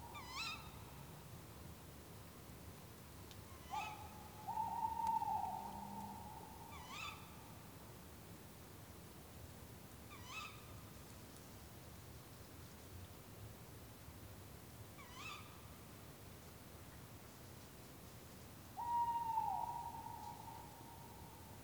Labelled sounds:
Tawny Owl (Strix aluco)